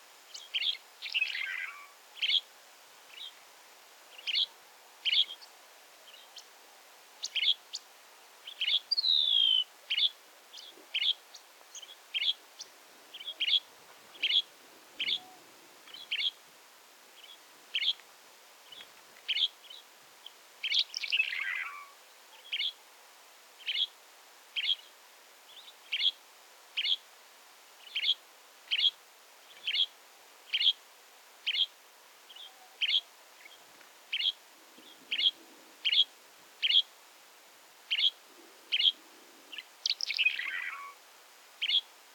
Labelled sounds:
Red-breasted Swallow (Cecropis semirufa)
- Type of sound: song